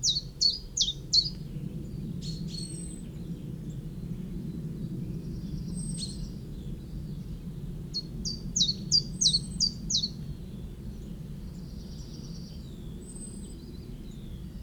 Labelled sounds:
Common Chiffchaff (Phylloscopus collybita)
- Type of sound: song